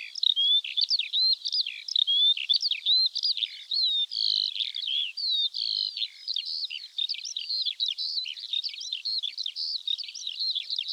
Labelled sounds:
Eurasian Skylark (Alauda arvensis)
- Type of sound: song